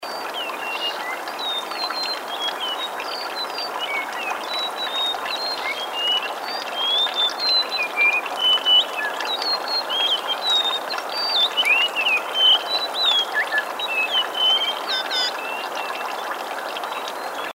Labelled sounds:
Blue Whistling Thrush (Myophonus caeruleus)
- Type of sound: song
- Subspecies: temminckii
- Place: Paro, Bhutan
- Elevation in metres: 2400
- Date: 2012-11-04 06:30
- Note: Singing from the wall of the orchard opposite the lodge. A small trickle of water is flowing by in a small creek, very Zen!